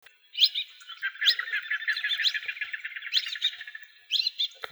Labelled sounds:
Chotoy Spinetail (Schoeniophylax phryganophilus)
- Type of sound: song
- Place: Pompéu, Minas Gerais, Brazil
- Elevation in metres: 700
- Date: 2022-05-08 07:00